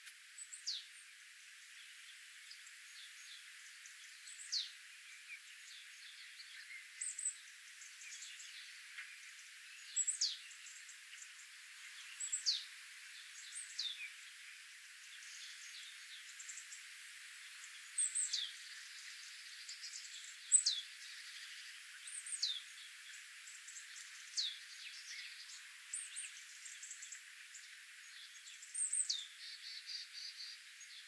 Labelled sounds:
Marsh Tit (Poecile palustris)
- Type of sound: call